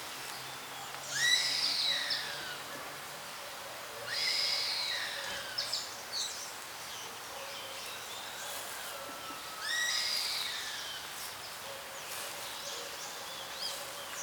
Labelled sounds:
Black Sparrowhawk (Accipiter melanoleucus)
- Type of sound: call
- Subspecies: melanoleucus
- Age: juvenile
- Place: Near Kabete Springs, Lower Kabete, Nairobi County, Kenya
- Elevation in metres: 1800
- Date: 2023-11-24 08:39
- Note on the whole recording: Immature bird calling from perch in Jacaranda tree in well-wooded garden. Recording amplified and high pass filter applied. Dog barking and other domestic noise